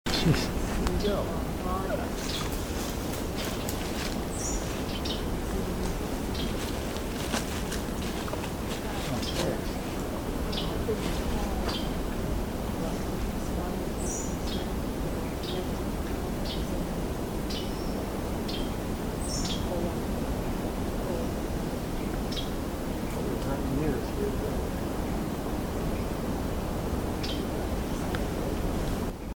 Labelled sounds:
Orange-crowned Oriole (Icterus auricapillus)
- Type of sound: song
- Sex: male
- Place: El Calabazo, Tayrona National Natural Park, Sierra Nevada de Santa Marta, Colombia
- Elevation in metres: 380
- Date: 2013-07-12 07:00